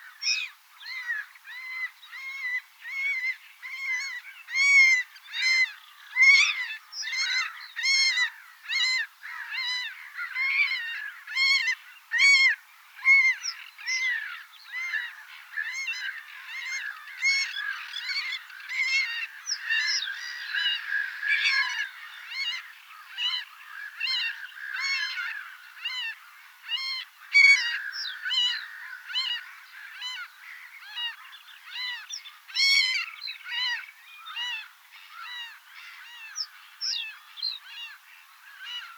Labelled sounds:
Black-headed Gull (Chroicocephalus ridibundus)
- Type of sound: alarm call
- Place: Brandenburg (near Zehdenick), Brandenburg, Germany
- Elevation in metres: 50
- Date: 2017-05-26 19:00
- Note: a conflict between the gull and a tern. The tern mobbed the gull in the air